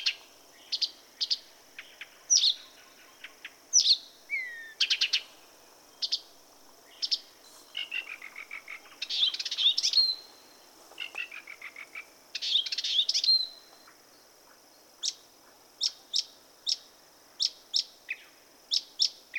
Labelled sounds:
Blyth's Reed Warbler (Acrocephalus dumetorum)